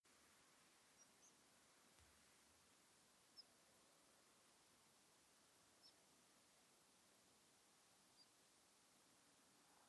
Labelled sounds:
Ortolan Bunting (Emberiza hortulana)
- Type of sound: flight call
- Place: FRAMERIES Place (near Frameries), Hainaut, Wallonie, Belgium
- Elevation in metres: 100
- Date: 2016-09-13 08:00
- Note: vraiment incertain, à 3 sec, petit cri faisant penser à un bruant.... en écoutant, les premiers cris font pipits mais ça ne ressemblait pasà ça sur le terrain